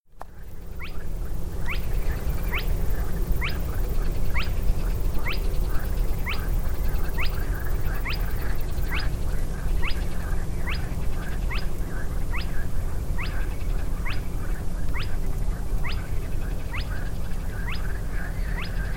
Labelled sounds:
Spotted Crake (Porzana porzana)
- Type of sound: call
- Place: Manziat, Ain, Auvergne-Rhône-Alpes, France
- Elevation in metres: 170
- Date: 2016-07-02 23:00